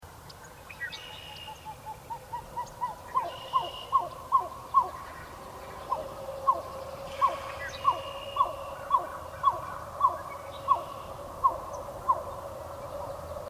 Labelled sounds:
Pied-billed Grebe (Podilymbus podiceps)
- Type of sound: call
- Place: Watts Flats WMA, Town of Harmony (near Ashville), Chautauqua County, New York, United States
- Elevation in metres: 440
- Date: 2016-04-21 07:30
- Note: Bird was in a beaver pond where I was attempting to locate a Sora